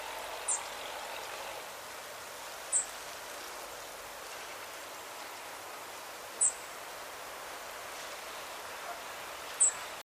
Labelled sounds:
European Robin (Erithacus rubecula)
- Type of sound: call
- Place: Plouha, Côtes-d'Armor, Bretagne, France
- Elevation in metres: 30
- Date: 2020-10-25 10:00